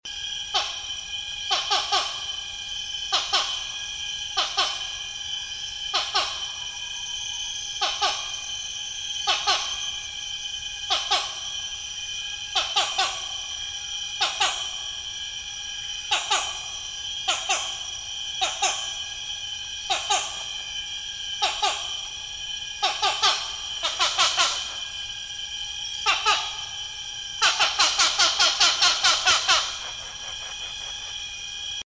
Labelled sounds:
Wrinkled Hornbill (Rhabdotorrhinus corrugatus)
- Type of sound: call, wingbeats
- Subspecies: corrugatus
- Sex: male
- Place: Sungai Wain Protection Forest, East Kalimantan, Borneo, Indonesia
- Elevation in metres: 100
- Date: 2005-04-25
- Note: A male flying from tree to tree, close to the nest, while calling intensively towards the observers. Recorded in primary forest in unburned part of Hutan Lindung Sungai Wain, East Kalimantan. Location marker not exact. Recorded in the morning. Recording equipment used: Sharp MT80 NetMD recorder with Sony ECM-PB1C parabola microphone